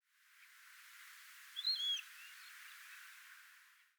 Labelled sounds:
Caspian Tern (Hydroprogne caspia)
- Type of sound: flight call
- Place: Salinas da Ribeira do Almargem, Tavira, Faro, Portugal
- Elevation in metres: 0
- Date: 2021-10-20 09:46